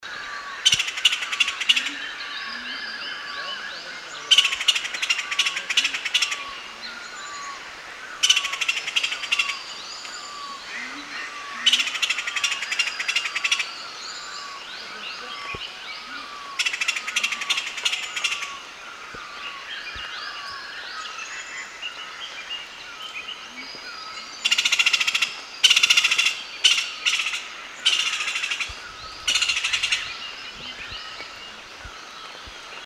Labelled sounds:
Bay Woodpecker (Blythipicus pyrrhotis)
- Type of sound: call
- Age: adult
- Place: Yongkola Highway at 1900m, Bhutan
- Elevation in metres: 1900
- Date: 2020-05-06 09:00